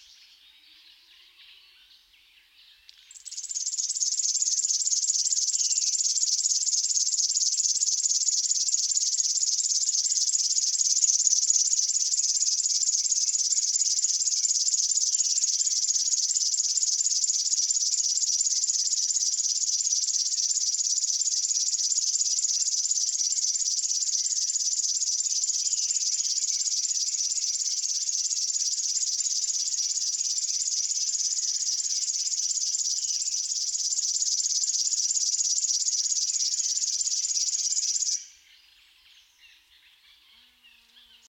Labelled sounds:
River Warbler (Locustella fluviatilis)
- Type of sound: song